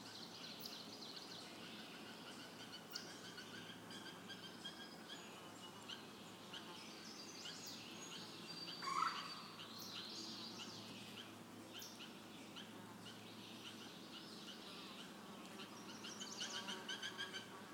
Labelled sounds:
Red-bellied Woodpecker (Melanerpes carolinus)
- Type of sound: song
- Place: Hector (near Burdett), Schuyler County, New York, United States
- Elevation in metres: 500
- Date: 2020-05-22 11:00
- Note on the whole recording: There wee two birds calling and then the third joined